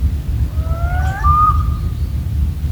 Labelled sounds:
Common Loon (Gavia immer)